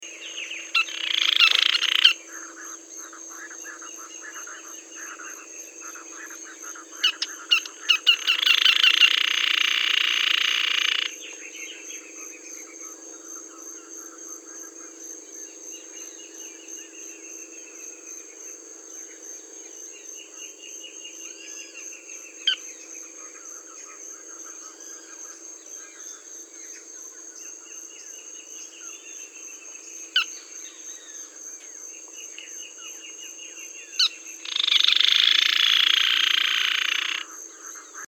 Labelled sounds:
Red-and-white Spinetail (Certhiaxis mustelinus)
- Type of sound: song
- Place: Yarinacocha, Ucayali, Peru
- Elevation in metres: 250
- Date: 2009-12-07 06:20
- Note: from a bird near a nest